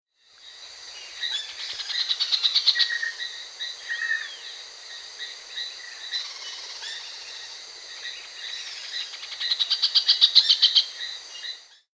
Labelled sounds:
Lesser Hornero (Furnarius minor)
- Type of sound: song
- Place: Explornapo, Loreto, Peru
- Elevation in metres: 120
- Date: 2010-07-26 15:30